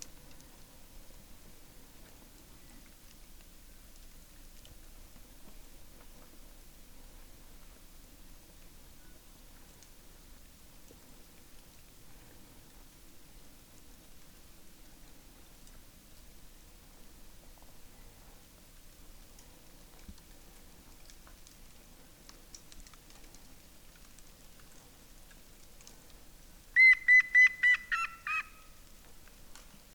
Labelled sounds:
Grey-headed Woodpecker (Picus canus)
- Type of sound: song